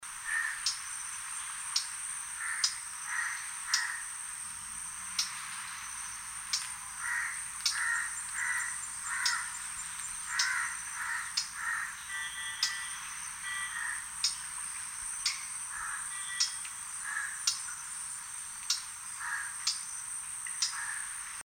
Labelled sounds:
Blyth's Reed Warbler (Acrocephalus dumetorum)
- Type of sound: call
- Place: Salim Bird Sanctuary, North Goa, Goa, India
- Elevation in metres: 0
- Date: 2017-12-11 17:00
- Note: I saw a warbler like bird